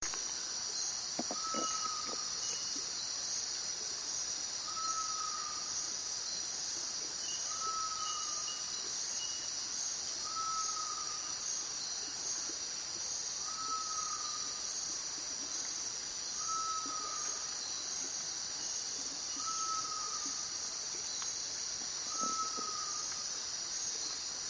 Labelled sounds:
Tawny-faced Quail (Rhynchortyx cinctus)
- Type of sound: call
- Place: Chile, South of SiksaTingni, Honduras
- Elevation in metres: 150
- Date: 2017-05-12 04:30